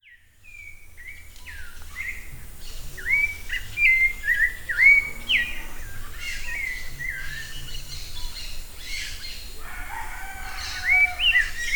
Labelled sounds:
Clay-colored Thrush (Turdus grayi)
- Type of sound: call, song
- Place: La Polka, Tonalá, Chiapas, Mexico
- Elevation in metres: 10
- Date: 2017-06-28 13:00